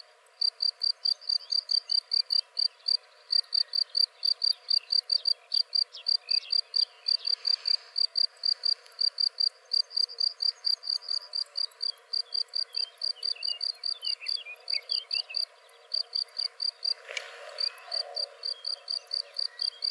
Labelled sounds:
Field Cricket (Gryllus campestris)
- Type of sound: song